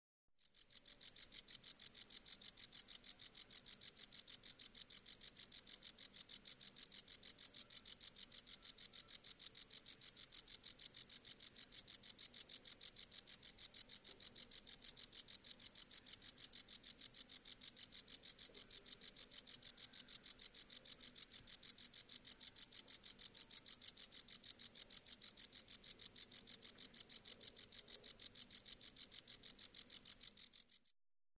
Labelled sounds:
Bog Bush-cricket (Metrioptera brachyptera)
- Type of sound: song
- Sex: male
- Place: Viersen (near Niederkrüchten), Düsseldorf, Nordrhein-Westfalen, Germany
- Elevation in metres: 40
- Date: 1993-09-04 15:00